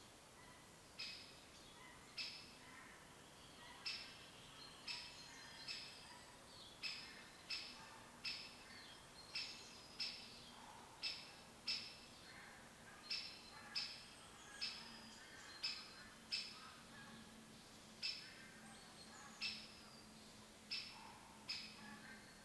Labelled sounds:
Great Spotted Woodpecker (Dendrocopos major)
- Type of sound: drumming